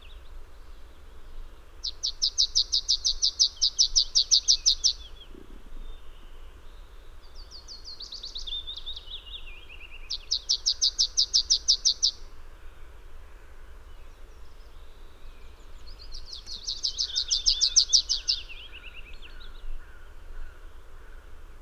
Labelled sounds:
Meadow Pipit (Anthus pratensis)
- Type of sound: song